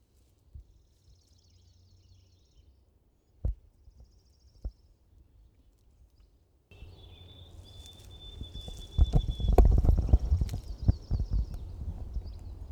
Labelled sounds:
White-throated Sparrow (Zonotrichia albicollis)
- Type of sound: song